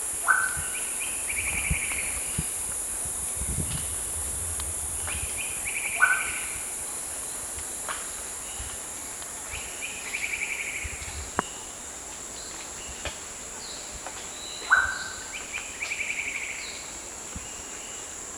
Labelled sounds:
Striated Antthrush (Chamaeza nobilis)